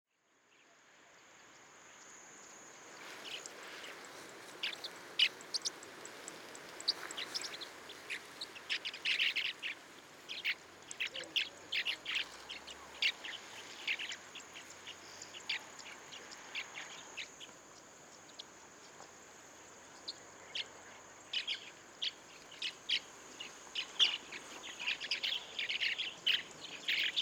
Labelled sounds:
Grey-headed Lovebird (Agapornis canus)
- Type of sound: call
- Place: La Mangrove, Toliara, Madagascar
- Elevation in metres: 0
- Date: 2015-11-05 06:47